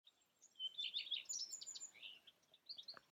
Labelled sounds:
Common Redstart (Phoenicurus phoenicurus)
- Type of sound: song
- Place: Gubbio, Provincia di Perugia, Umbria, Italy
- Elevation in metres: 650
- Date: 2017-04-01 06:30